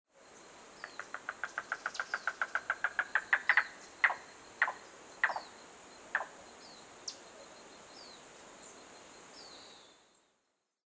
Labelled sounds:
Yellow-billed Cuckoo (Coccyzus americanus)
- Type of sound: call
- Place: Empire Gulch, Pima County, Arizona, United States
- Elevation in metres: 1300
- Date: 2010-06-19 09:21
- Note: Natural vocalization. Two other individuals nearby